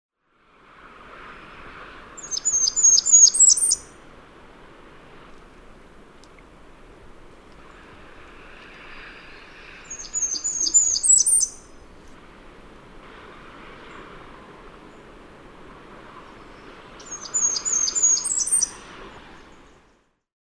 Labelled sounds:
Blackburnian Warbler (Setophaga fusca)
- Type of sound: song
- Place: Day Creek Campground, Pocohantas Co., West Virginia, United States
- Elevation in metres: 1011
- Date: 2010-05-03 13:00